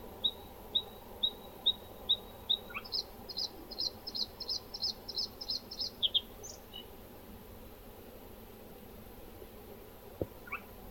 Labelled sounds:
Bluethroat (Luscinia svecica)
- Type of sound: song